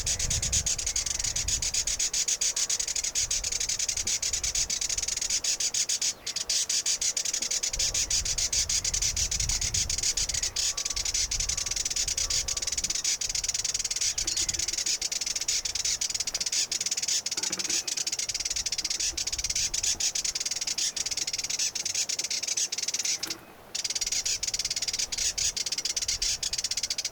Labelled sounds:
Sardinian Warbler (Curruca melanocephala)
- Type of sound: call